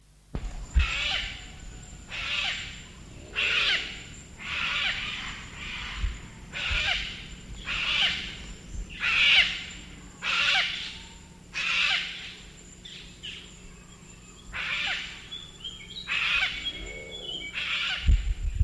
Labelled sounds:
Eclectus Parrot (Eclectus roratus)
- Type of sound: call
- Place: Kei Kecil, [Taman Angrek, near Desidula], Indonesia
- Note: Previously published on AVoCet as AV5091. Certainty: slightly less than 100%. ID determined by: not specifically indicated; recordist normally sees birds recorded and indicates if any question. GPS: estimate from Google Earth. Recorded March 1998